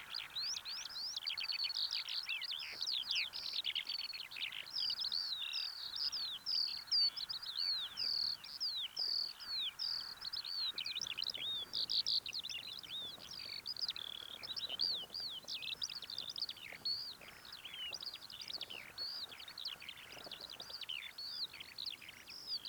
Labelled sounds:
Eurasian Skylark (Alauda arvensis)
- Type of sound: song